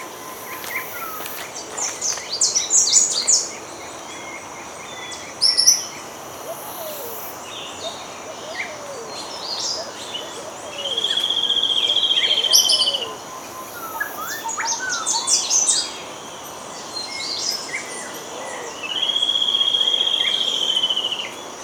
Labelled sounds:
Trilling Gnatwren (Ramphocaenus melanurus)
- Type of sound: song